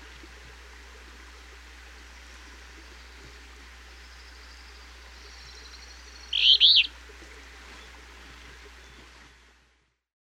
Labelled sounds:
Alder Flycatcher (Empidonax alnorum)